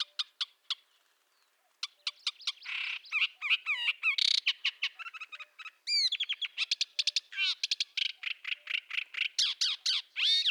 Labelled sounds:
Thick-billed Warbler (Arundinax aedon)
- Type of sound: song